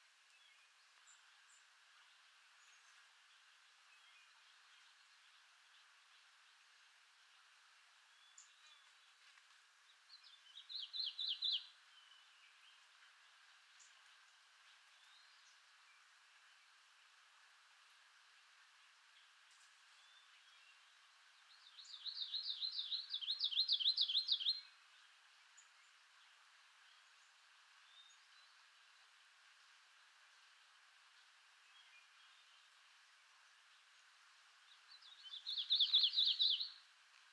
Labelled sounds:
Painted Whitestart (Myioborus pictus)
- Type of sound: song